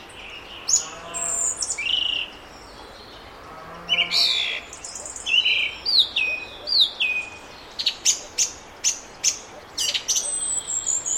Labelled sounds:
Song Thrush (Turdus philomelos)
- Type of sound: song